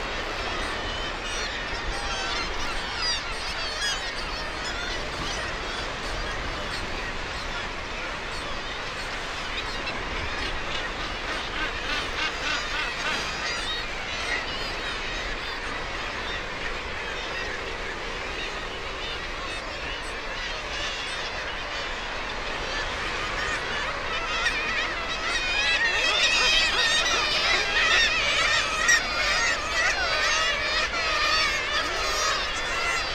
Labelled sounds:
Black-legged Kittiwake (Rissa tridactyla)